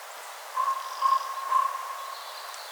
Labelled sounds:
Northern Raven (Corvus corax)
- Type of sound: call
- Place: Baikal Ringing Station, Tankhoy, Irkutsk, Russian Federation
- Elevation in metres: 440
- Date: 2018-05-30 15:02